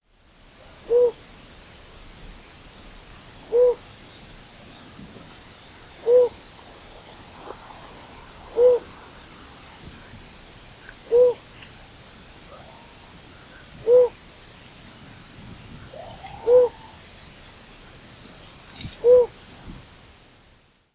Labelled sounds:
Flammulated Owl (Psiloscops flammeolus)
- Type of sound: song
- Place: Mountain Dell Canyon, Salt Lake County, Utah, United States
- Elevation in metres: 2300
- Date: 2014-06-19 22:30
- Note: Reduced noise in recording--there were Coyotes calling in the background for most of the song. Bird was in predominantly Aspen forest, 3M high, and 4M from me. Was singing when we arrived at location and continued for 10 minutes